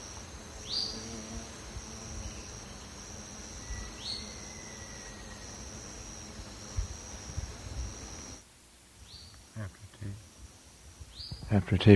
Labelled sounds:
Yellow-olive Flatbill (Tolmomyias sulphurescens)
- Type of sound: song